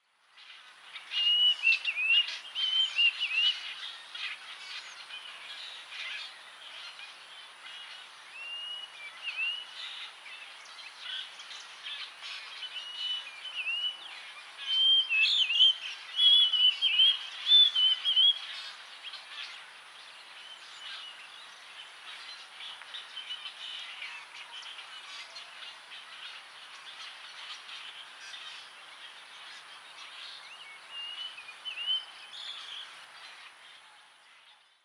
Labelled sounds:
Plaintive Cuckoo (Cacomantis merulinus)
- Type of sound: call, song
- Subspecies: querulus
- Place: That Luang lake & fields, Vientiane Prefecture, Laos
- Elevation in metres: 170
- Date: 2022-04-01 07:45